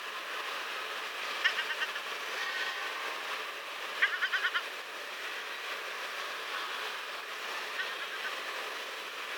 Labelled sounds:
Yellow-legged Gull (Larus michahellis)
- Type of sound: alarm call, nocturnal flight call
- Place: Plaça Vila VNG - Catalunya, Spain
- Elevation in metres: 20
- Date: 2022-03-12 20:45